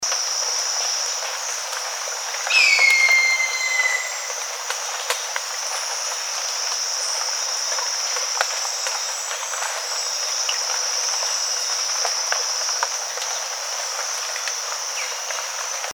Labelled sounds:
Slate-colored Hawk (Buteogallus schistaceus)
- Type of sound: call
- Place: Sacha Lodge, Sucumbios, Ecuador
- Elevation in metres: 250
- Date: 2009-07-07 07:15
- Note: Natural call from an unseen bird over igapo creek